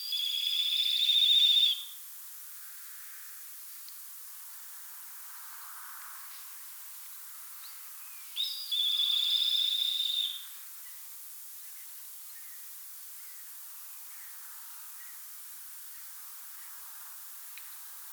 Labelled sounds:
Black Kite (Milvus migrans)